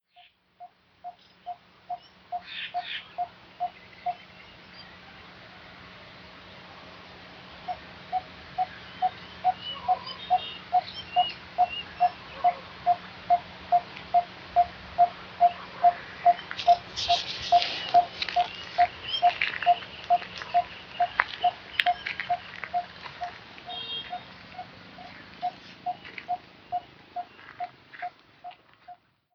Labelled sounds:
Coppersmith Barbet (Psilopogon haemacephalus)
- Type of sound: song
- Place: Hoà Quý, Ngũ Hành Sơn, Đà Nẵng, Vietnam
- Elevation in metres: 0
- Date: 2019-02-14 08:00
- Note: Habitat is scrubland, on the edge of marshland